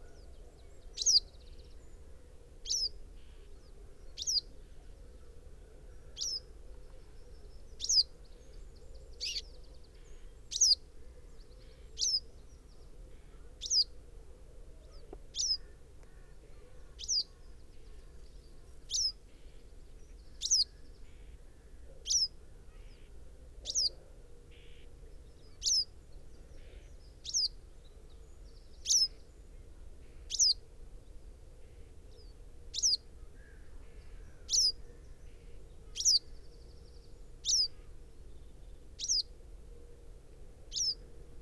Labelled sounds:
Western Yellow Wagtail (Motacilla flava)